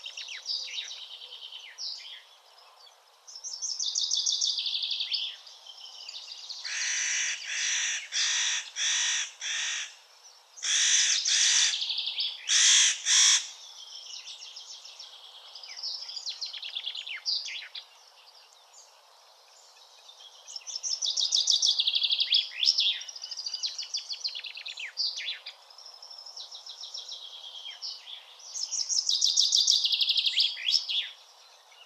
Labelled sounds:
Spotted Nutcracker (Nucifraga caryocatactes)